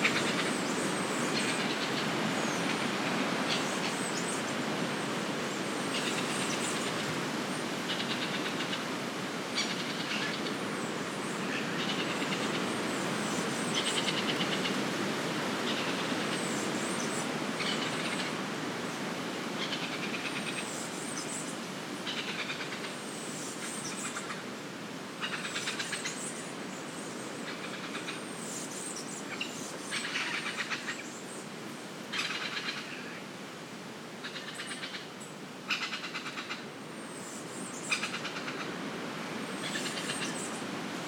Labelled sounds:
Red-necked Amazon (Amazona arausiaca)
- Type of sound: begging call